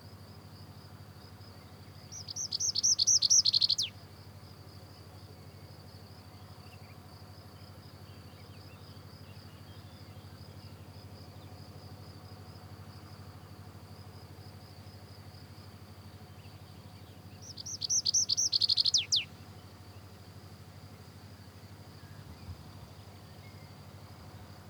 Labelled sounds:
Tree Pipit (Anthus trivialis)
- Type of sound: song